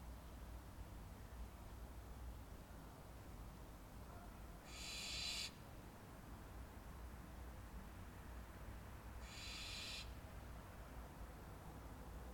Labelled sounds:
Western Barn Owl (Tyto alba)